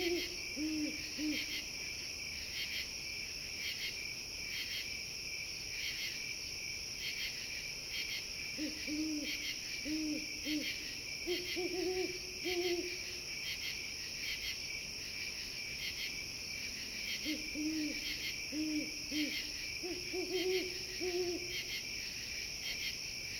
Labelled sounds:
Great Horned Owl (Bubo virginianus)
- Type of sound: call